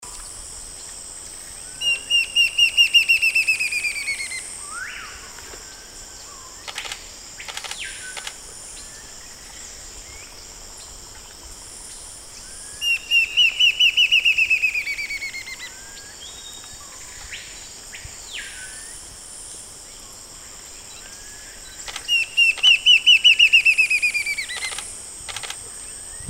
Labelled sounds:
Duida Woodcreeper (Lepidocolaptes duidae)
- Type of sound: song
- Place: San Lorenzo, Loreto, Peru
- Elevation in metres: 160
- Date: 2013-06-11 11:30